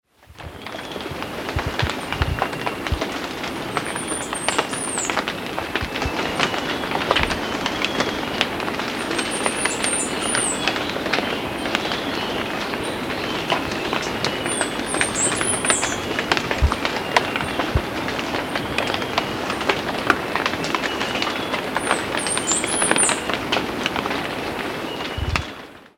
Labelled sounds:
Chestnut-capped Brushfinch (Arremon brunneinucha)
- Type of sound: song
- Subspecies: frontalis
- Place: Carchi: Chilma, Ecuador
- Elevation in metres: 2195
- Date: 2002-03-08 09:15